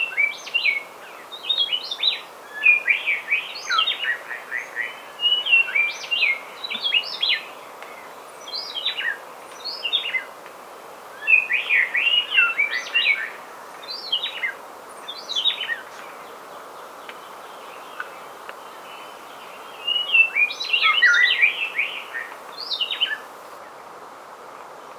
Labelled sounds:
Spot-breasted Wren (Pheugopedius maculipectus)
- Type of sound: song